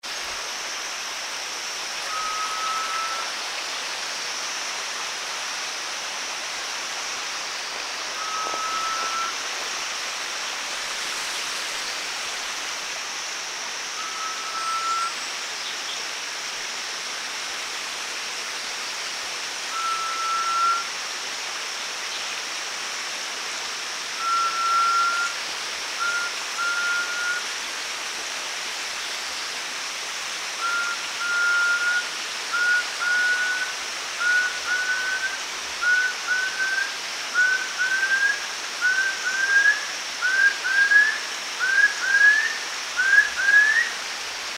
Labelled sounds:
Rufous-throated Partridge (Arborophila rufogularis)
- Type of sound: song
- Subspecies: rufogularis
- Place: Narphung, Trashigang, Bhutan
- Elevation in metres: 2100
- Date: 2012-11-20 10:30
- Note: Singing above a waterfall in primary forest below Namling